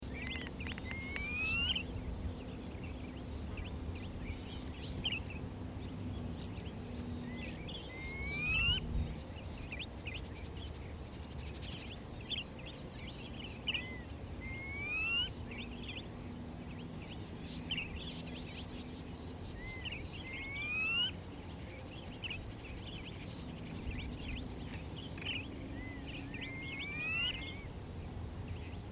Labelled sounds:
Brown Quail (Synoicus ypsilophorus)
- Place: Werribee Treatment Plant, Victoria, Australia
- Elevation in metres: 0
- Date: 2021-11-02 07:45
- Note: Two birds calling from think vegetation beside a channel